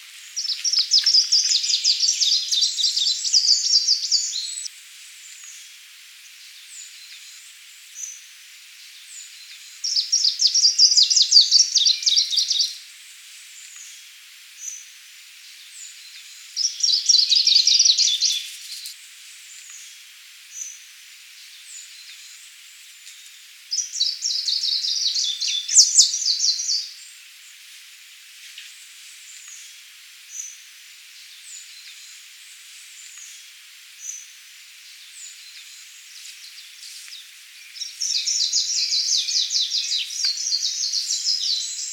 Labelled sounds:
Greenish Warbler (Phylloscopus trochiloides)
- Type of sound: song
- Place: Söderåsens Nationalpark, Sweden
- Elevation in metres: 100
- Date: 2019-06-27 08:30